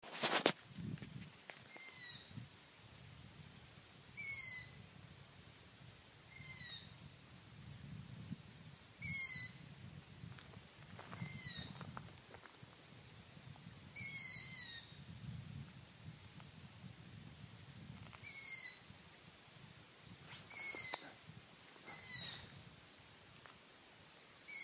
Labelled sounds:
Long-eared Owl (Asio otus)
- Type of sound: begging call
- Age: juvenile
- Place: Kvismaren, Örebro Närke, Sweden
- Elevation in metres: 30
- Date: 2013-07-14 23:00